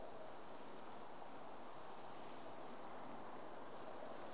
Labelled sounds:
Spotted Flycatcher (Muscicapa striata)
- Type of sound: nocturnal flight call
- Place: Meximieux, Ain, Auvergne-Rhône-Alpes, France
- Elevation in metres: 220
- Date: 2020-05-17 23:30